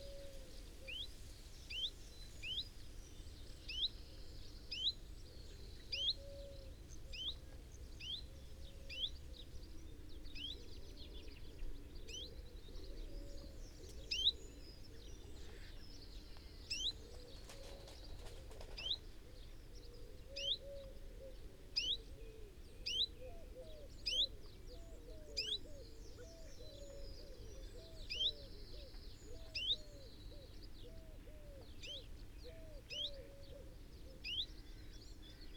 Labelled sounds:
Common Chiffchaff (Phylloscopus collybita)
- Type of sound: call